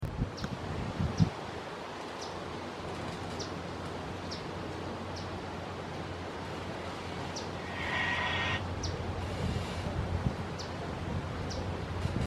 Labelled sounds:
American Yellow Warbler (Setophaga aestiva)
- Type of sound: call
- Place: Jardin Botanico, Quito, Ecuador
- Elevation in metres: 2800
- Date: 2020-11-08 08:00